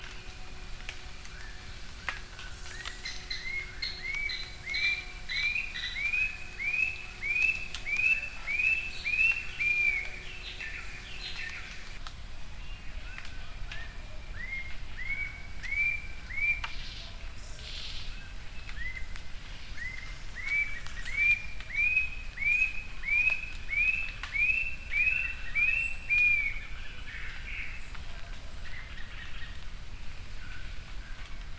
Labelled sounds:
Grey-hooded Attila (Attila rufus)
- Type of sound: song
- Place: Itanhaém, Sao Paulo 0 -, Brazil
- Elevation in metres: 100
- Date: 2004-08-12 09:45